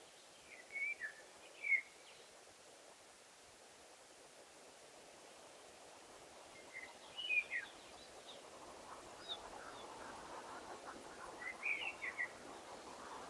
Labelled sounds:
Semicollared Flycatcher (Ficedula semitorquata)